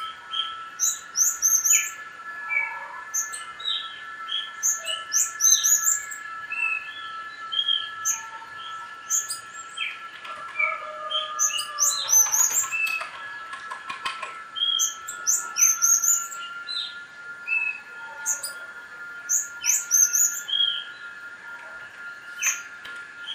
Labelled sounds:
Crowned Slaty Flycatcher (Griseotyrannus aurantioatrocristatus)
- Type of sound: song